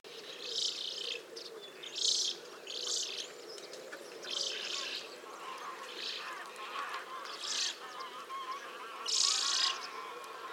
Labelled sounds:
Eurasian Spoonbill (Platalea leucorodia)
- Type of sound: call
- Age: nestling
- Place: Great Britain, Essex, England, United Kingdom
- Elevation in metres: 20
- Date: 2021-08-11 06:30
- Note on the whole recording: Two well-grown nestlings and one adult. The young will probably be fledging soon. The nest is in a colony of little egrets by a reservoir. In addition to the background species listed with the entry, the dabbling of ducks can be heard at times